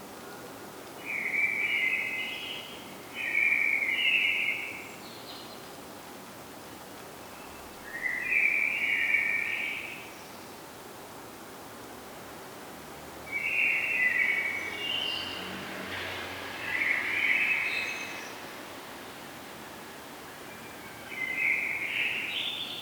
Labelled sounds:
Common Blackbird (Turdus merula)
- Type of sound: song